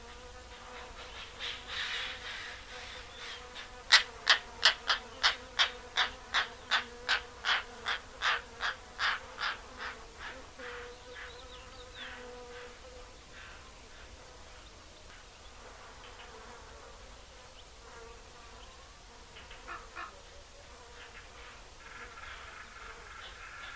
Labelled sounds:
European Roller (Coracias garrulus)
- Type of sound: call